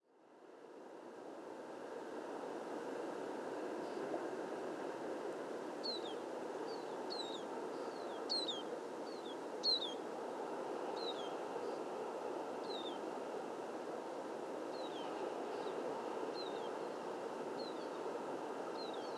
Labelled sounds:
Eurasian Siskin (Spinus spinus)
- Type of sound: call, flight call
- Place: Landsort, Nynäshamn Municipality, Stockholms län, Sweden
- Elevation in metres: 10
- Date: 2023-11-06 07:30